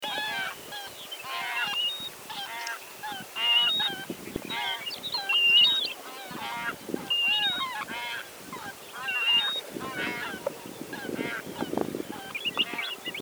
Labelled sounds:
Greater White-fronted Goose (Anser albifrons)
- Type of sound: flight call
- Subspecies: gambelli
- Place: Gaswell Road, Barrow, North Slope Borough, Alaska, United States
- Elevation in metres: 0
- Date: 2015-06-15 11:01